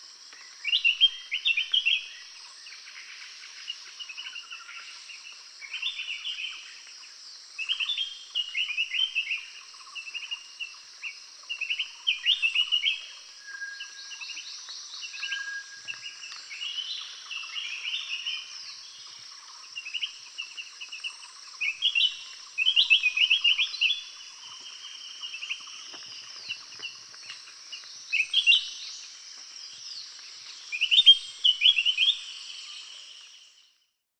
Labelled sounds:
Spectacled Bulbul (Ixodia erythropthalmos)